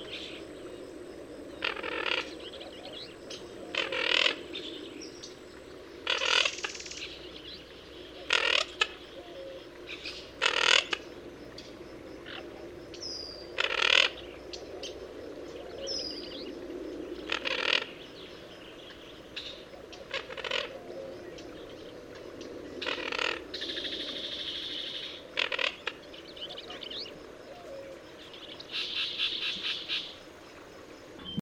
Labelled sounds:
American Coot (Fulica americana)
- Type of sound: call